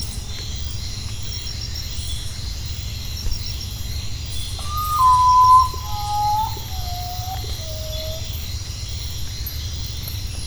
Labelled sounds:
Common Potoo (Nyctibius griseus)
- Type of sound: song
- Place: CICRA, Madre de Dios, PE, Peru
- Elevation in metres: 350
- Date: 2006-09-16 05:00
- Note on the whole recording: track T1108. Habitat: Clearing. Weather: Clear, humid. Perch height: ?m. Distance to observer: 40?m. Id-ed by: Voice. Sex of main vocalizer: ?. Number vocalizing: 1